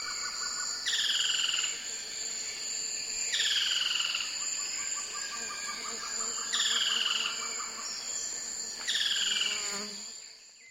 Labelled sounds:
Chestnut-crowned Foliage-gleaner (Automolus rufipileatus)
- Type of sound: song
- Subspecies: consobrinus
- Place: Saül, French Guiana
- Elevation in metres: 220
- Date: 2017-08-27 08:00
- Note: Sentier Mont Lafumée